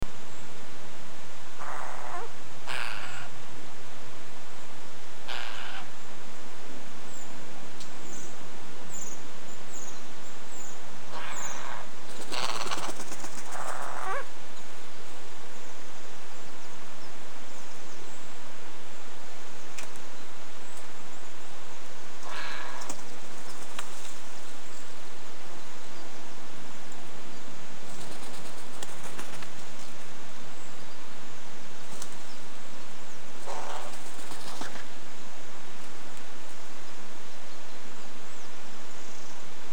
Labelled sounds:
Eurasian Jay (Garrulus glandarius)
- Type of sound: subsong
- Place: Vergeletto, Locarno, Ticino, Switzerland
- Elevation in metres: 1700
- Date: 2018-08-23 05:30
- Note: A series of duet subsongs/subcalls. Some vocalisations are very low for this species (sampled with automatic recorder). Habitat: rocky slopes, larches and alpine vegetation